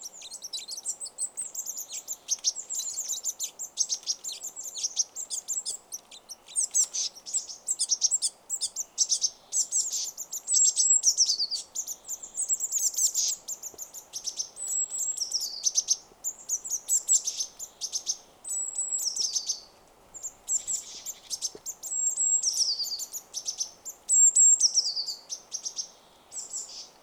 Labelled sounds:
Eurasian Blue Tit (Cyanistes caeruleus)
- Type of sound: call
- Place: Baggböle, Umeå, Västerbottens län, Sweden
- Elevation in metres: 10
- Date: 2018-04-02 10:30